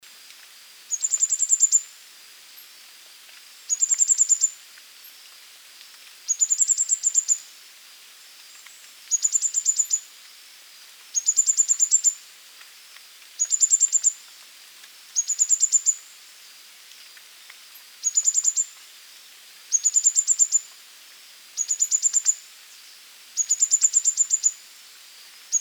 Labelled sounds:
Lina's Sunbird (Aethopyga linaraborae)
- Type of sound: song
- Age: adult
- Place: New Bataan, Compostela Valley, Davao Region, Philippines
- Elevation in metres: 1300
- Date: 2020-02-13 10:19